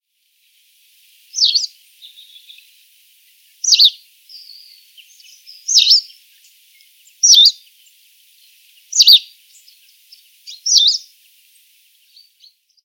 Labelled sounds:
White Wagtail (Motacilla alba)
- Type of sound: call
- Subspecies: alba
- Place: Eriskircher Ried FN, Bodenseekreis, Friedrichshafen, Baden-Württemberg, Germany
- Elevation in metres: 400
- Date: 2016-10-09 10:00